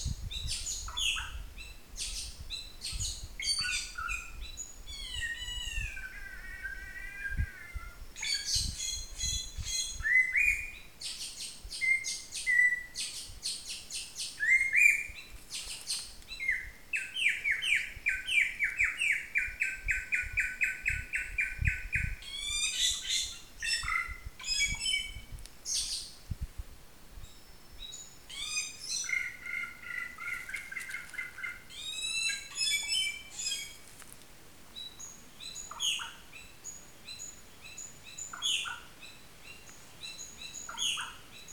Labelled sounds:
Bare-throated Whistler (Pachycephala nudigula)
- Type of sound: song
- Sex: male
- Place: Paku, Sano Nggoang, West Manggarai, East Nusa Tenggara, Indonesia
- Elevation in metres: 941
- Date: 2013-07-16 14:00
- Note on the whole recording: The same individual as XC143396; Recording in primary forest located on Wae Ndeo, Paku, Golo Manting Village. This bird can imitate a variety of sounds from different species, including Wallacean Drongo, Red-cheeked Parrot, Elegant pitta, Flores Crow, and others